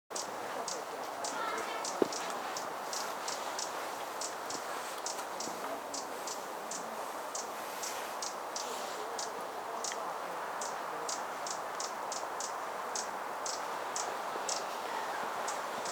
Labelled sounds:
Yellow-bellied Bush Warbler (Horornis acanthizoides)
- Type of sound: call
- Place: Jade Mt., Taiwan
- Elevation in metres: 2600
- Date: 2021-01-09 07:30